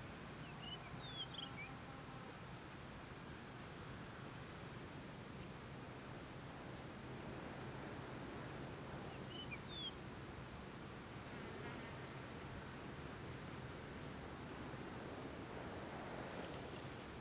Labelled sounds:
Blue Rock Thrush (Monticola solitarius)